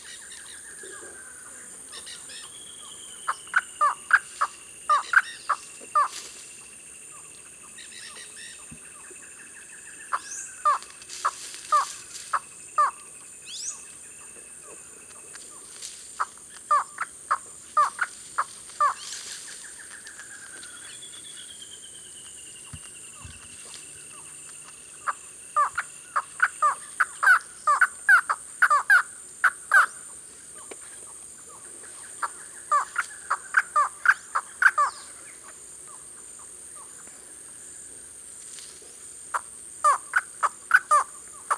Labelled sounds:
Manu Antbird (Cercomacra manu)